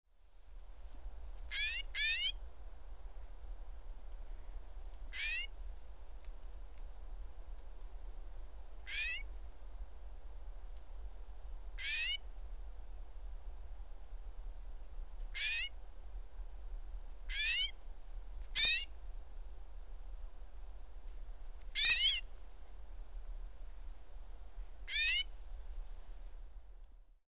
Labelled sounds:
Common Redpoll (Acanthis flammea)
- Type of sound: call
- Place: Akcja Siemianowka Bird Ringing Station (near Siemianowka), Podlaskie Voivodeship, Poland
- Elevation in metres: 150
- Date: 2020-11-01 09:30